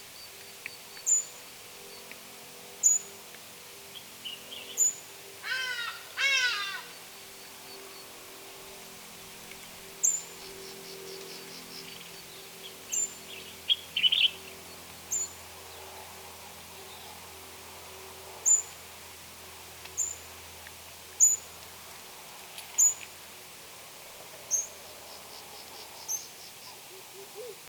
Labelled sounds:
Yellow Bishop (Euplectes capensis)
- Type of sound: call